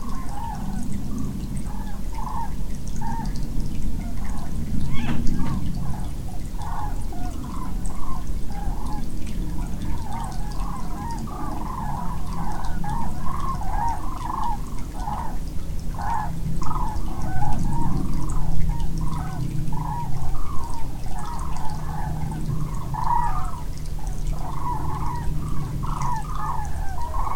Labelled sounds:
Common Crane (Grus grus)